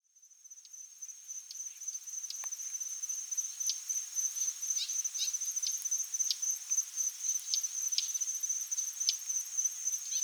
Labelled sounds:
Ashy Woodswallow (Artamus fuscus)
- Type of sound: flight call
- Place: Malika, Mae Ai District, Chiang Mai, Thailand
- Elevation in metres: 440
- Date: 2021-12-26 17:00